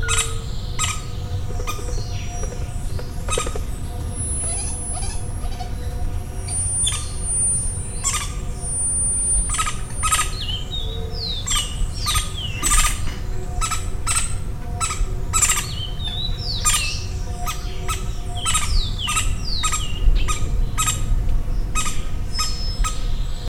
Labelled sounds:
Crimson-crested Woodpecker (Campephilus melanoleucos)
- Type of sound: song